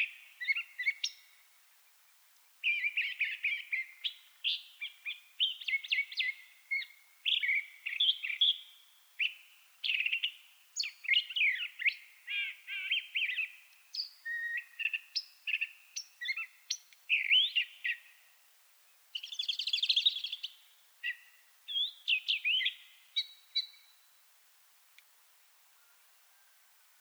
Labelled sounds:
Crissal Thrasher (Toxostoma crissale)
- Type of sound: song